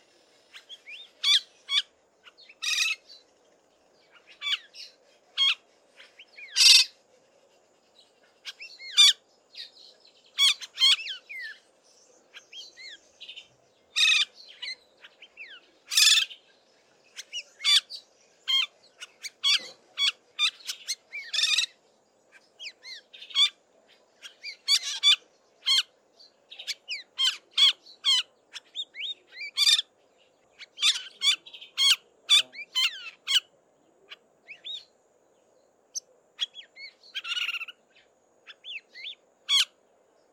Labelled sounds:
Fork-tailed Drongo (Dicrurus adsimilis)
- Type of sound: song